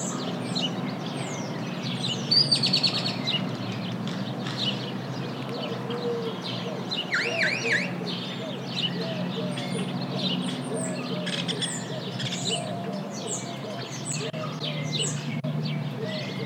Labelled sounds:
Great-tailed Grackle (Quiscalus mexicanus)
- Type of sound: song